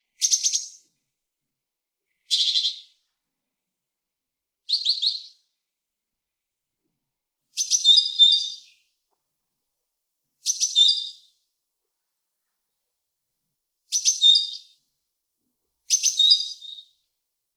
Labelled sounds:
Great Tit (Parus major)
- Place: Kragujevac, Šumadijski okrug, Serbia
- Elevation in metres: 240
- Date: 2022-11-29 10:30